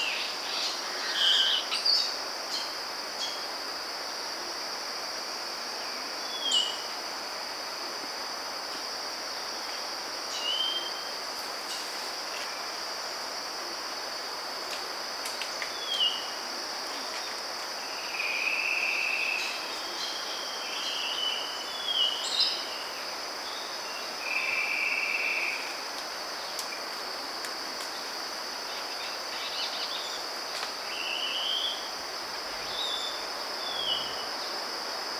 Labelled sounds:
Black-bibbed Monarch (Symposiachrus mundus)